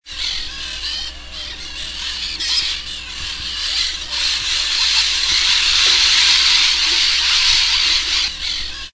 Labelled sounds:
Peach-fronted Parakeet (Eupsittula aurea)
- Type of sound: call
- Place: Pto. Juliaca, Rio Heath, Peru
- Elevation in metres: 200
- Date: 2011-06-06 7:25
- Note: Large flock (50+) flushing from riverbank clay lick. Red-shouldered Macaws and Blue-headed Parrots also at lick, but I can't hear them in the recording